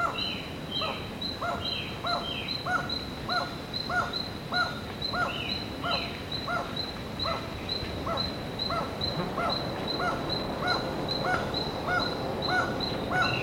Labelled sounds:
Crimson-rumped Toucanet (Aulacorhynchus haematopygus)
- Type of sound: song